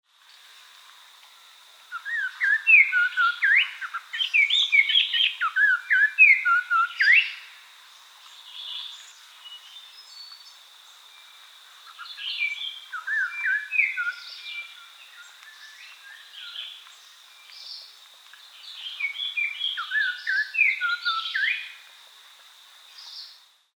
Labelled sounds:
Rwenzori Hill Babbler (Sylvia atriceps)
- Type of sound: song
- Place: Echuya Central Forest Reserve, Kabale, Western Region, Uganda
- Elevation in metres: 2400
- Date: 2015-02-25 07:03